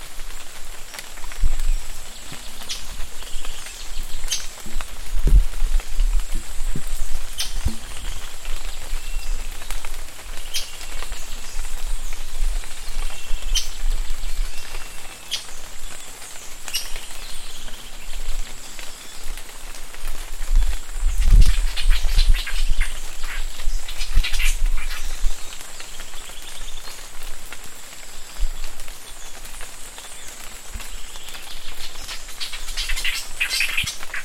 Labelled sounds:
Stripe-backed Wren (Campylorhynchus nuchalis)